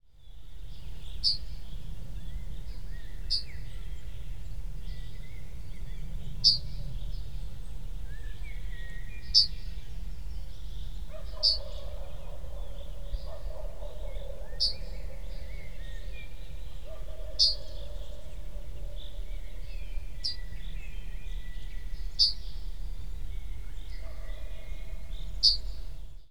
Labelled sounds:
Yellowhammer (Emberiza citrinella)
- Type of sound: call
- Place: Biebrza National Park (near Gugny), Podlaskie Voivodeship, Poland
- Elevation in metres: 110
- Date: 2022-05-14 19:00